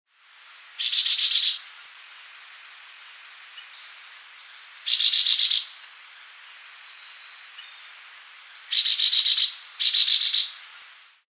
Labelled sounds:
Chestnut-bellied Euphonia (Euphonia pectoralis)
- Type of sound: song
- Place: Reserva Limoy, Alto Parana, Paraguay
- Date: 2000-09-10